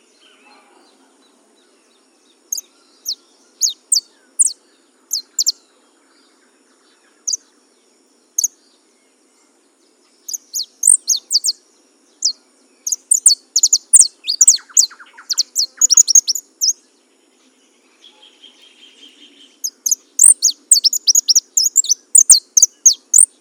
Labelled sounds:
Saffron Finch (Sicalis flaveola)
- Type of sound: dawn song